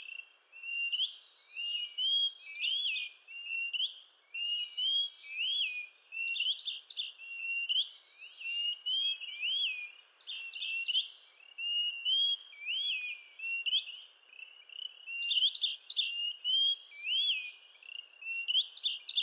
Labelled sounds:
Greater Pewee (Contopus pertinax)
- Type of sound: dawn song